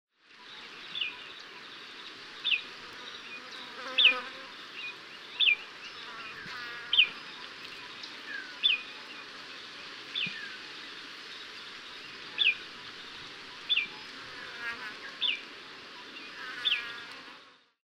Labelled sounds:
Miombo Wren-Warbler (Calamonastes undosus)
- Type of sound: song
- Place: Kawambwa area, Luapula province, Zambia
- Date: 2016-09-17 09:00